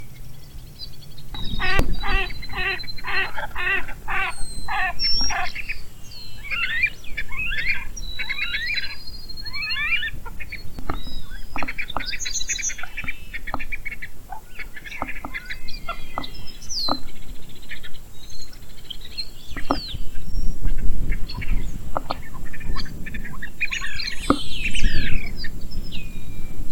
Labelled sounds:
Chiloe Wigeon (Mareca sibilatrix)
- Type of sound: flight call, song
- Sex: female, male
- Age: adult
- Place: Bagé, State of Rio Grande do Sul, Brazil
- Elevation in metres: 240
- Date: 2021-11-07 8:37